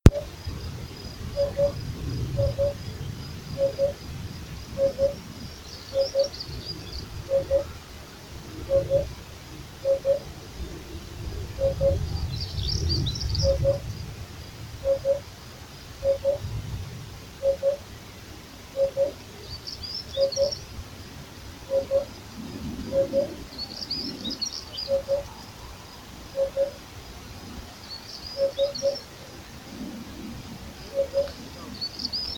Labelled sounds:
Eurasian Hoopoe (Upupa epops)
- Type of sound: song
- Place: Cuenca Alta del Manzanares (near Colmenar Viejo), Madrid, Comunidad de Madrid, Spain
- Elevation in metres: 950
- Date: 2019-05-19 12:22
- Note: Grabación integra amplificada